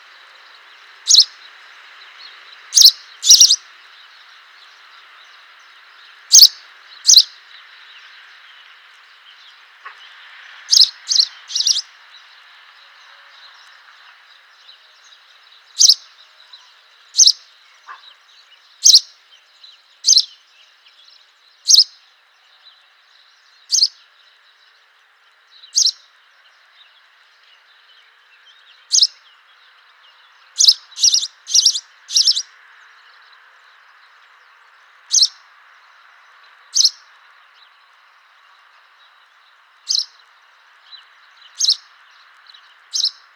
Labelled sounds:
House Sparrow (Passer domesticus)
- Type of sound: song